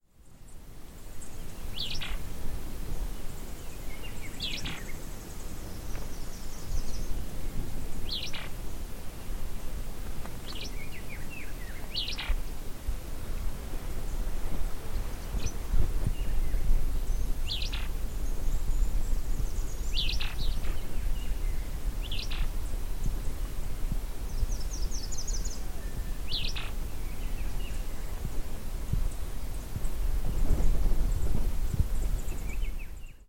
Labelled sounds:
Mountain Elaenia (Elaenia frantzii)
- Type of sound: song
- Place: Unknown road, Santa Rosa de Cabal, Risaralda, Colombia
- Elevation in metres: 2100
- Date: 2018-09-06 10:30